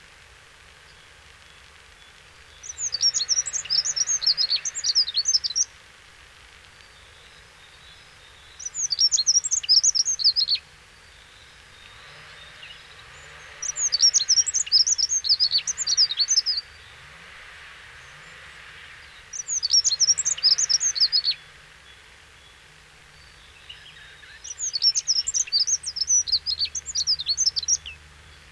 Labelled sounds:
Dunnock (Prunella modularis)